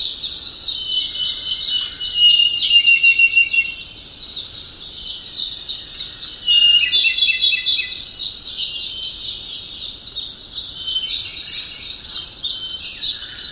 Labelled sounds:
Ryukyu Robin (Larvivora komadori)